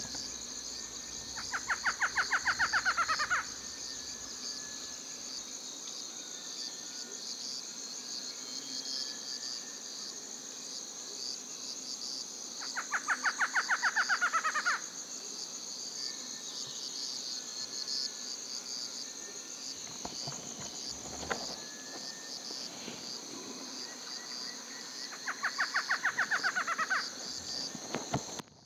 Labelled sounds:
Barred Antshrike (Thamnophilus doliatus)
- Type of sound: song
- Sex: male
- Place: 7km north of Sta. Rosa del Abuná, Departamento de Pando, Bolivia
- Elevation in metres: 190
- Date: 2021-10-05 15:57
- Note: In large bamboo field under some tall trees